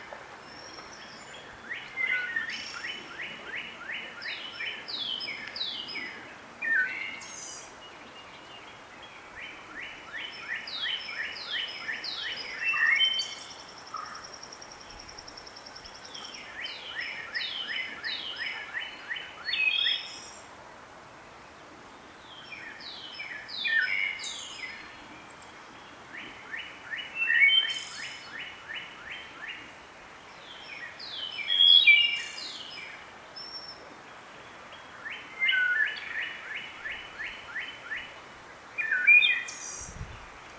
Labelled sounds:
Wood Thrush (Hylocichla mustelina)
- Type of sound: song
- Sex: male
- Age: adult
- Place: Brookville Township (near Brookville), Franklin County, Indiana, United States
- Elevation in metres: 240
- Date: 2022-05-04 09:19
- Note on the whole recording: Bird singing incessantly from dense foliage. Observer could not pinpoint whether bird was high or low, as they are ventriloquists in singing